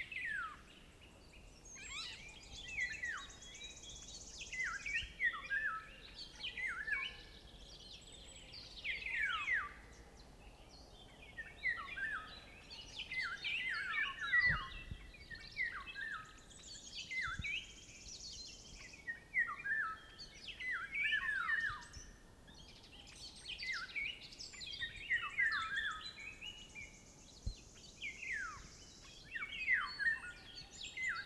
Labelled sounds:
Eurasian Golden Oriole (Oriolus oriolus)